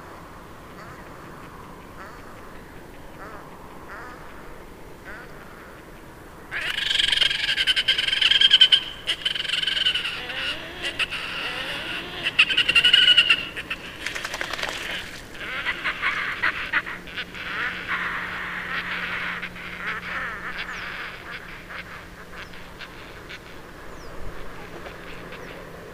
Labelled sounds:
Red-necked Grebe (Podiceps grisegena)
- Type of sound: copulation
- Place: Sarnów Ponds (Stawy Sarnów koło Kucin), Poland
- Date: 2011-04-04 16:00